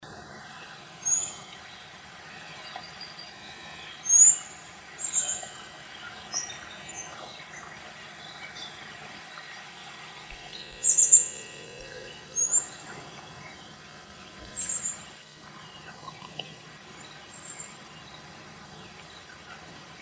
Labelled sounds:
Small Minivet (Pericrocotus cinnamomeus)
- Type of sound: call
- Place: Betki-Khandola, North Goa, Goa, India
- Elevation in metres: 50
- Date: 2014-09-02 10:00